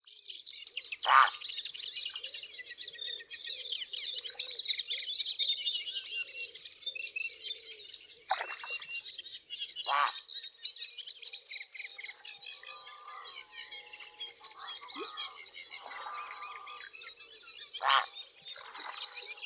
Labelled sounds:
Grey Heron (Ardea cinerea)
- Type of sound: call, frarnk
- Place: Kålsö, Mörkö, Södermanland, Sweden
- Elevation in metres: 10
- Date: 2023-05-14 05:40